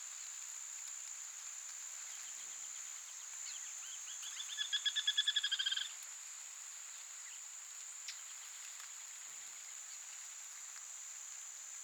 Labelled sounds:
Cinereous-breasted Spinetail (Synallaxis hypospodia)
- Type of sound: call, duet
- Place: San Ramon (near San Ramón), Mamore, Beni Department, Bolivia
- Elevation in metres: 140
- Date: 2022-04-16 09:58